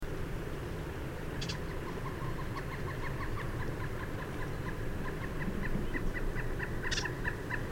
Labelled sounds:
Ruby-crowned Kinglet (Corthylio calendula)
- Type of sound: call
- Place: Burgoyne Bay Park, Saltspring Island, BC, Canada
- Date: 2013-02-09 08:25